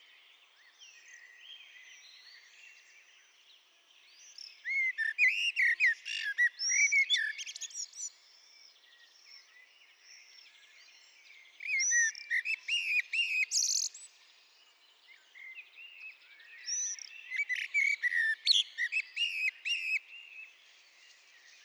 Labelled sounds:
Common Blackbird (Turdus merula)
- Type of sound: song